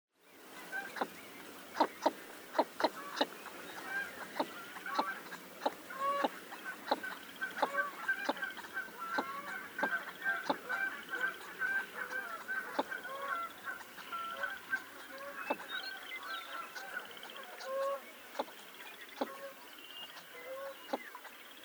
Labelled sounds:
Northern Shoveler (Spatula clypeata)
- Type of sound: call
- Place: Benton Lake NWR, Great Falls, Montana, United States
- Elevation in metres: 1100
- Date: 2011-05-31 09:24